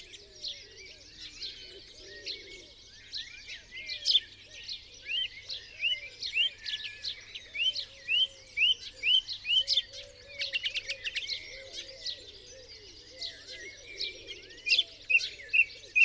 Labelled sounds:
Song Thrush (Turdus philomelos)
- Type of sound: song